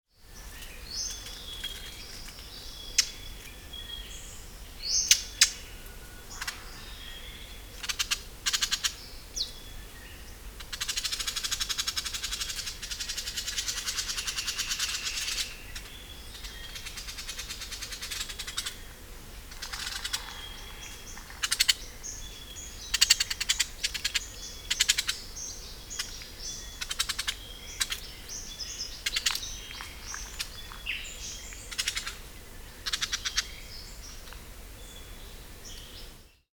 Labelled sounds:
Yellow-throated Scrubwren (Neosericornis citreogularis)
- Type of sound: call
- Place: Mount Royal National Park, New South Wales, Australia
- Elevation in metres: 850
- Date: 2019-07-27 08:30
- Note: A few single 'tchak' calls followed by scolding calls and the occasional upslurred whistle in the background